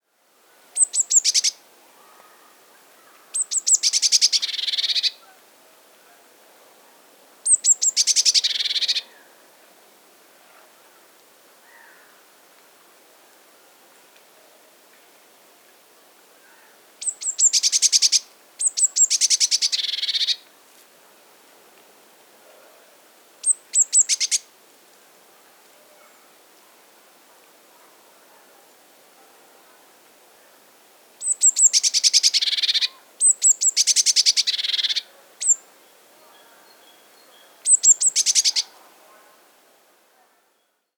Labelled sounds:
Eurasian Blue Tit (Cyanistes caeruleus)
- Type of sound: call
- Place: Kallvik, Helsinki, Uusimaa, Finland
- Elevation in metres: 0
- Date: 2022-03-29 10:50